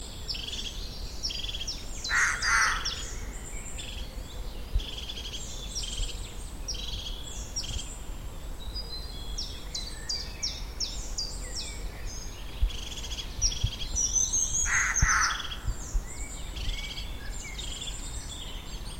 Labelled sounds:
Eurasian Jay (Garrulus glandarius)
- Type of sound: call
- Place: Siegen-Wittgenstein (near Hilchenbach), Arnsberg, North Rhine-Westphalia, Germany
- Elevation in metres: 360
- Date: 2014-05-13 08:30